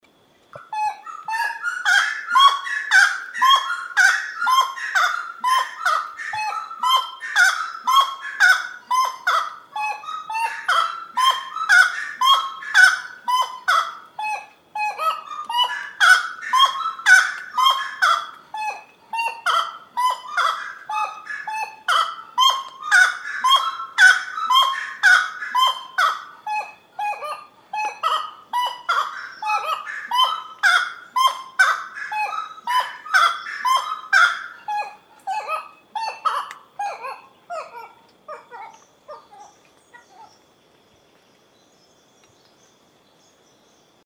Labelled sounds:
Grey-cowled Wood Rail (Aramides cajaneus)
- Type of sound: song
- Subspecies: cajaneus
- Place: Otun Quimbaya (HQ/Sendero los Bejucos), Colombia
- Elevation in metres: 1900
- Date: 2014-03-16